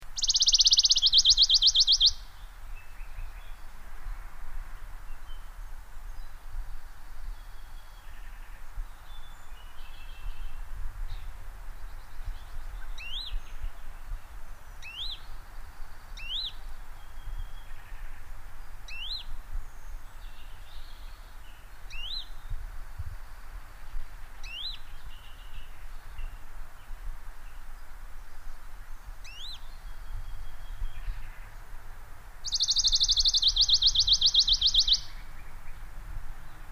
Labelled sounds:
Western Bonelli's Warbler (Phylloscopus bonelli)
- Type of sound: song
- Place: El Baix Llobregat (near Esparreguera), Barcelona, Catalunya, Spain
- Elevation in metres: 200
- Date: 2015-05-31 20:00
- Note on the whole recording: Unusual song. Some strophes have 2 kinds of elements. Usually in this species each strophe is formed only for one motif. A bird with a similar song in XC133172